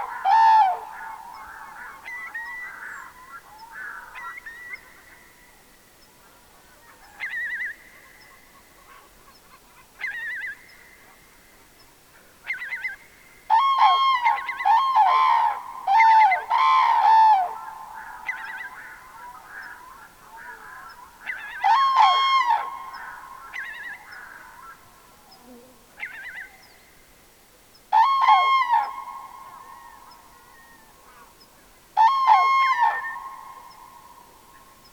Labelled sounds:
Common Crane (Grus grus)